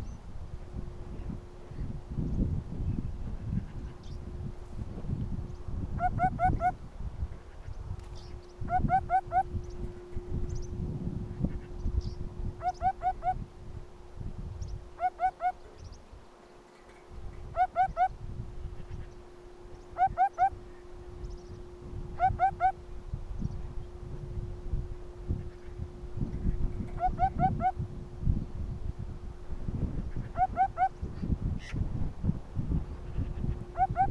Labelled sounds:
Eurasian Hoopoe (Upupa epops)
- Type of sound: call